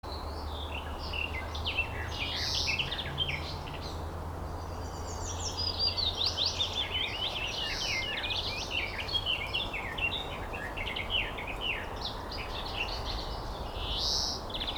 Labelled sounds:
Willow Warbler (Phylloscopus trochilus)
- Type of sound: song
- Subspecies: acredula
- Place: Cheboksary, gorod Cheboksary, Республика Чувашская - Чувашия, Russian Federation
- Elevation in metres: 190
- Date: 2018-06-02 08:00